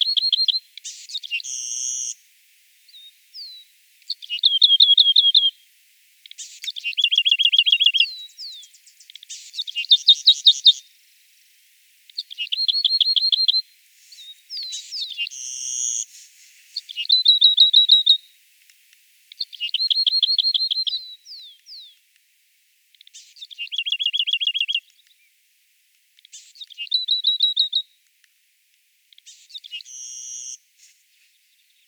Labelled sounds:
Grass Wren (Cistothorus platensis)
- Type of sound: song